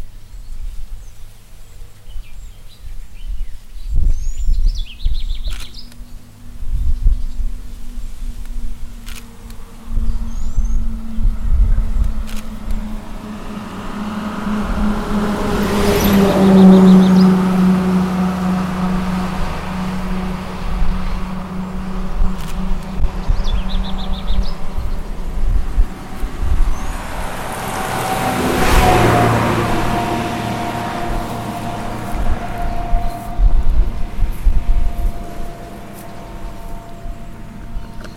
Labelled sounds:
House Wren (Troglodytes aedon)
- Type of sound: song